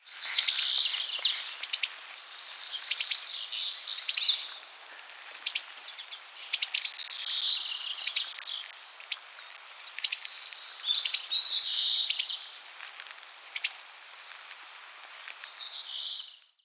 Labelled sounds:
Rock Bunting (Emberiza cia)
- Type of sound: call
- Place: Serranía de Ronda (near Parauta), Málaga, Andalucía, Spain
- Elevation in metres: 1300
- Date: 2016-03-25 08:30
- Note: Calling in rocky sub-alpine scrub